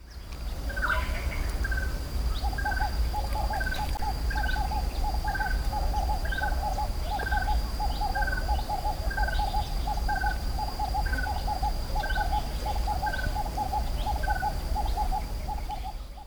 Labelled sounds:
Yellow-fronted Tinkerbird (Pogoniulus chrysoconus)
- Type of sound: song
- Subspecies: chrysoconus
- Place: Forêt de Bängr-Weoogo, Ouagadougou, Burkina Faso
- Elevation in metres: 300
- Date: 2013-03-17 08:55